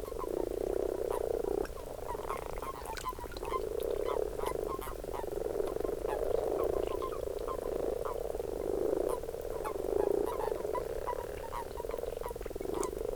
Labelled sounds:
Common Frog (Rana temporaria)
- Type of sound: advertisement call